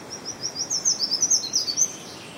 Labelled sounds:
Paria Whitestart (Myioborus pariae)
- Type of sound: song
- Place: Cerro Humo, Paria Peninsula, Venezuela
- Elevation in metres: 650
- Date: 2013-02-21 12:00
- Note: The original recording was made with a digital camera. The bird was 2 meters away from the camera, and is clearly visible in the video, both behavior and singing. The song was very fast almost at the very end of the recording. Video available on the Internet Bird Collection